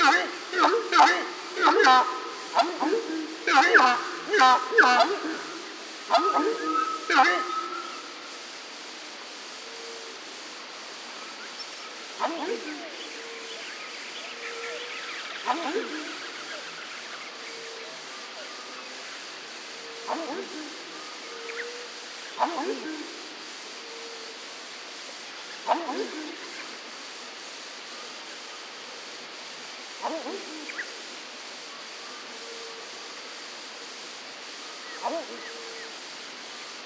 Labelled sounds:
Horned Screamer (Anhima cornuta)